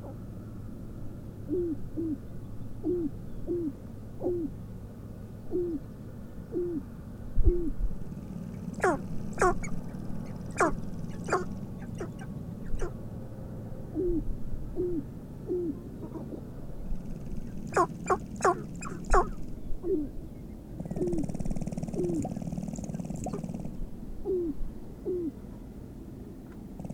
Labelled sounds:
Sharp-tailed Grouse (Tympanuchus phasianellus)